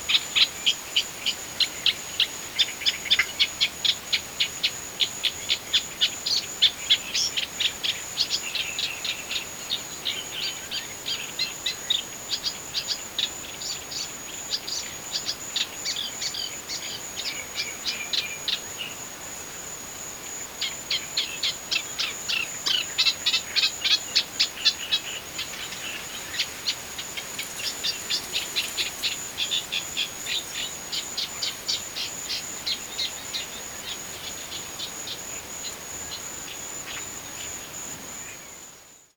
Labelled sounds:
Eurasian Reed Warbler (Acrocephalus scirpaceus)
- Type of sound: song